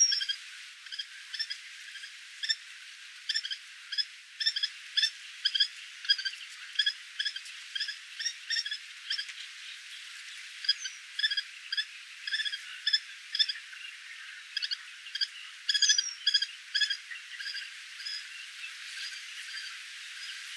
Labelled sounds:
Red-footed Falcon (Falco vespertinus)
- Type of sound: call